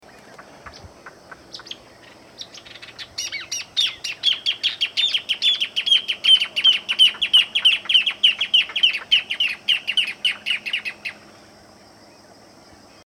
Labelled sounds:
Greater Thornbird (Phacellodomus ruber)
- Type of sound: song
- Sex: female, male
- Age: adult
- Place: Vila Bela da Santíssima Trindade, State of Mato Grosso, Brazil
- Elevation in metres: 200
- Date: 2020-11-05 08:00